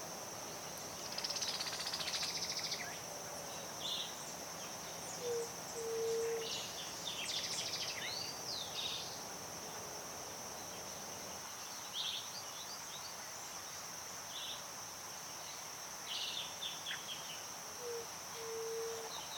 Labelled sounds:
White-tipped Dove (Leptotila verreauxi)
- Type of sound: song